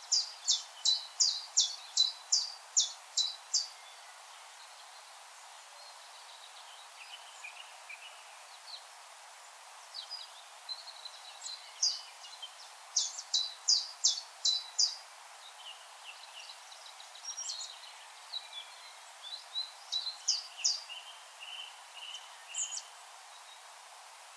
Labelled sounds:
Common Chiffchaff (Phylloscopus collybita)
- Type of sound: song